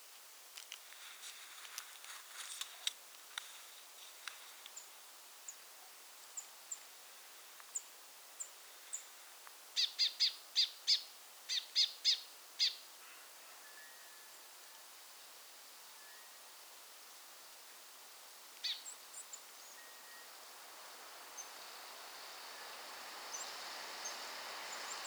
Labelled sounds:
Caspian Tit (Poecile hyrcanus)
- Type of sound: call